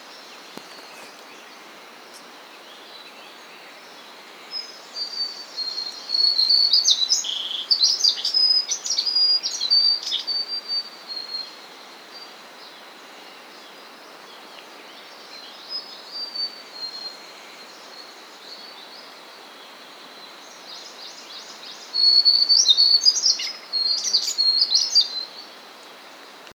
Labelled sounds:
Himalayan Shortwing (Brachypteryx cruralis)
- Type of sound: song